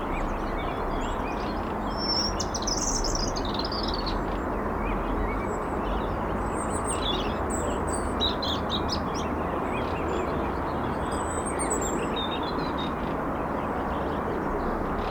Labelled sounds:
European Robin (Erithacus rubecula)
- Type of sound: song